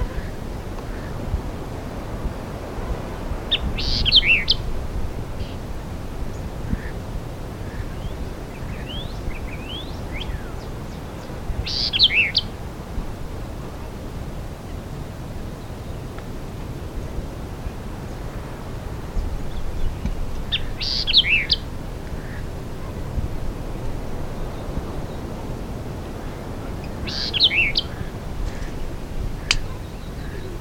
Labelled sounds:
White-eyed Vireo (Vireo griseus)
- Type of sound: song